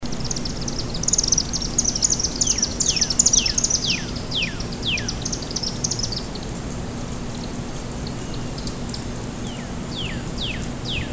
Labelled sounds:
Chimney Swift (Chaetura pelagica)
- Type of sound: call
- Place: Knoxville, Tennessee, United States
- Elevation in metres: 100
- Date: 2010-07-21
- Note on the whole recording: Several birds flying low after a storm